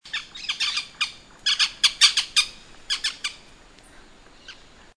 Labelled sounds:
Ochre-marked Parakeet (Pyrrhura cruentata)
- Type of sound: flight call
- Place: RPPN Estação Veracel, Porto Seguro, Bahia, Brazil
- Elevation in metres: 100
- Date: 2010-02-13 08:43